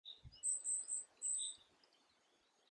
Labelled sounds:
Goldcrest (Regulus regulus)
- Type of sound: call
- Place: Malesco, Provincia del Verbano-Cusio-Ossola, Piemonte, Italy
- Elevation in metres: 950
- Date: 2017-06-01 12:00